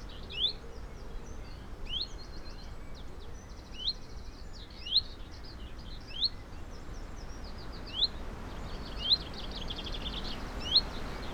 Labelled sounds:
Common Chiffchaff (Phylloscopus collybita)